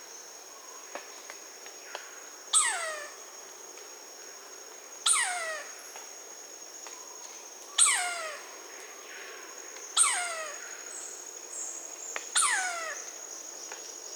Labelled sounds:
Red-necked Woodpecker (Campephilus rubricollis)
- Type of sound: call